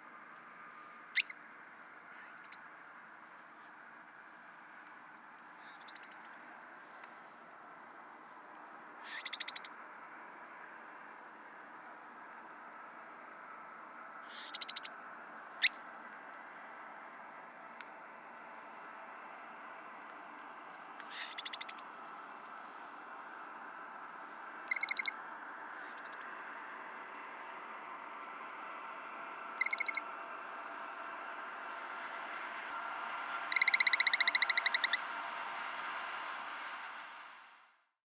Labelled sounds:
Henderson's Ground Jay (Podoces hendersoni)
- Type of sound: call